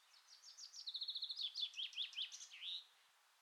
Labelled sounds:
Common Chaffinch (Fringilla coelebs)
- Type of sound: song
- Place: Huldenberg, Vlaams-Brabant, Vlaanderen, Belgium
- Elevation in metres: 10
- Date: 2018-05-15 10:00